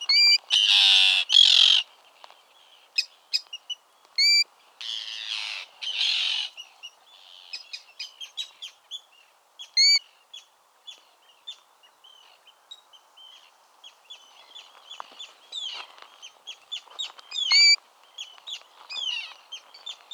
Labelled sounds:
European Golden Plover (Pluvialis apricaria)
- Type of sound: alarm call, call, flight call
- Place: Reykhólar, Westfjords Region, Iceland
- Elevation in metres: 10
- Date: 2018-07-18 23:00